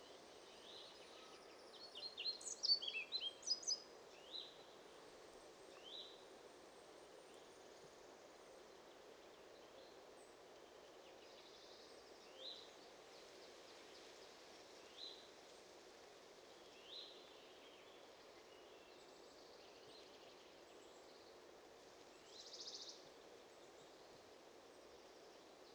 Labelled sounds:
European Pied Flycatcher (Ficedula hypoleuca)
- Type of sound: song